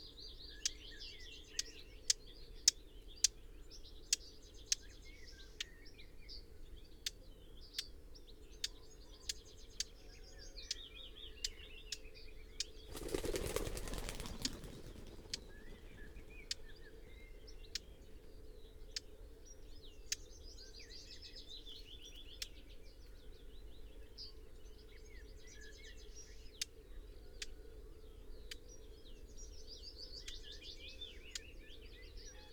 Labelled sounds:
Lesser Whitethroat (Curruca curruca)
- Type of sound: call